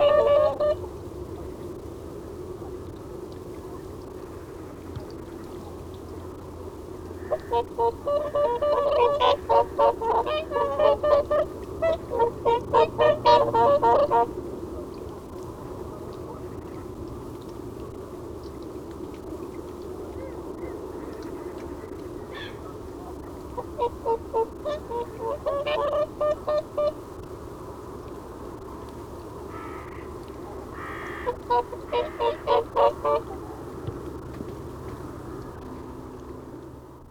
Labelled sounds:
Whooper Swan (Cygnus cygnus)
- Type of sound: call